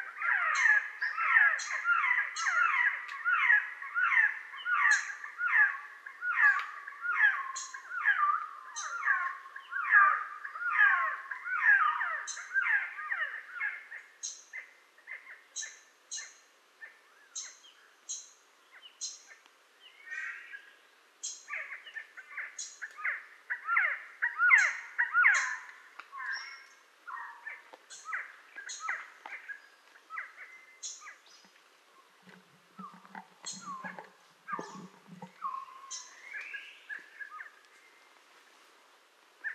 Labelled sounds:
Resplendent Quetzal (Pharomachrus mocinno)
- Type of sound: call